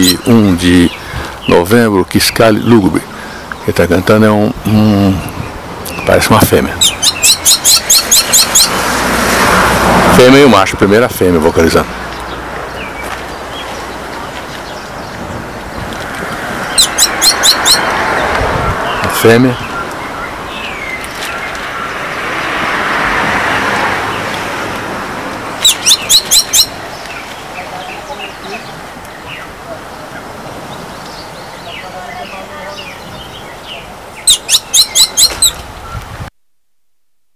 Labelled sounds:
Carib Grackle (Quiscalus lugubris)
- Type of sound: song